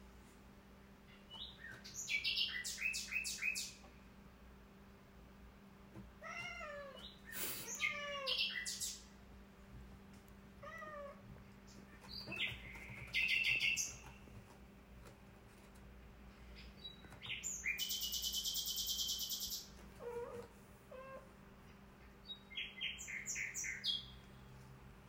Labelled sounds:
Common Nightingale (Luscinia megarhynchos)
- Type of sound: song